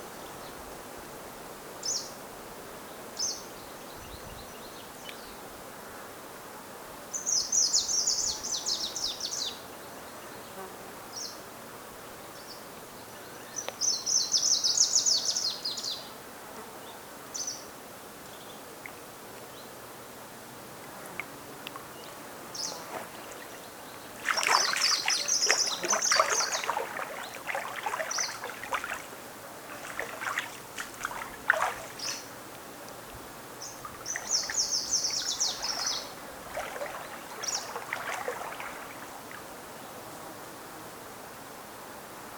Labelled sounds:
Greenish Warbler (Phylloscopus trochiloides)